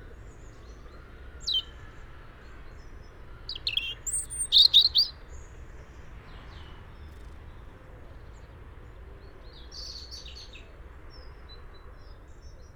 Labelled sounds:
European Robin (Erithacus rubecula)
- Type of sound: song